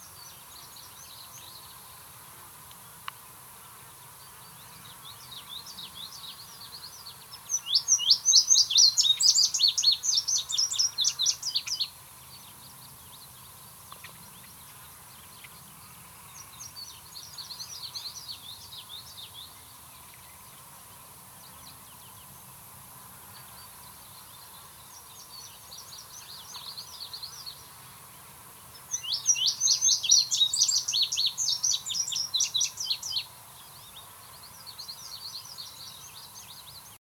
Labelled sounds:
Indigo Bunting (Passerina cyanea)
- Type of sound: song